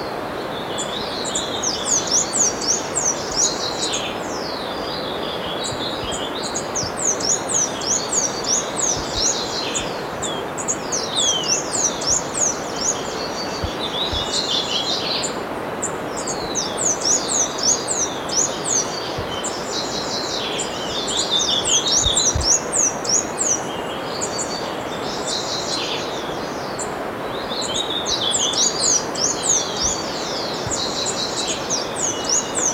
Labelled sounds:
Capped Conebill (Conirostrum albifrons)
- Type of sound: song